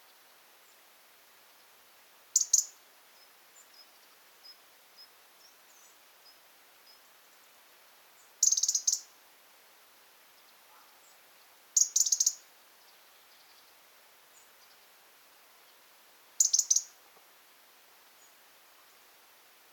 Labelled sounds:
European Robin (Erithacus rubecula)
- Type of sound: call